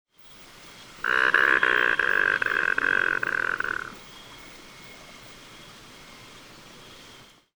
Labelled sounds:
Anhinga (Anhinga anhinga)
- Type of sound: call
- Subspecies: anhinga
- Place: Cristalino Jungle Lodge, MT, Brazil
- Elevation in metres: 200
- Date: 2011-08-22 16:30
- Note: Natural vocalization. Made during close approach